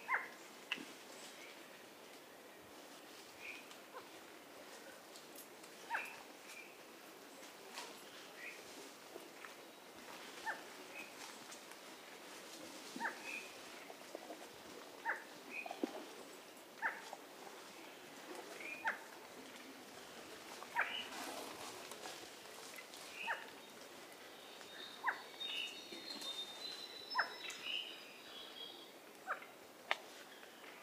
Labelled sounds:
Resplendent Quetzal (Pharomachrus mocinno)
- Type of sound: call